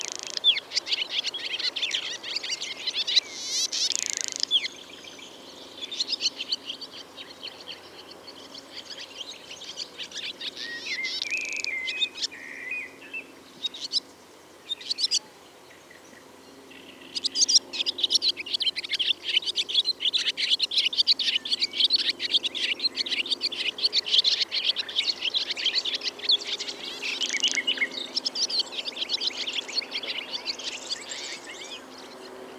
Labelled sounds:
Barn Swallow (Hirundo rustica)
- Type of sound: call, flight call, song
- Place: Vauvert, Gard, Languedoc-Roussillon, France
- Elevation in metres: 0
- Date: 2018-04-22 16:00